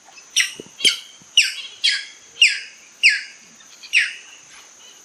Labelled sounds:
Striated Heron (Butorides striata)
- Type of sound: flight call
- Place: Santa Rita do Novo Destino, Goiás, Chácara Jayrson, Brazil
- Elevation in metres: 500
- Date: 2020-01-23 9:03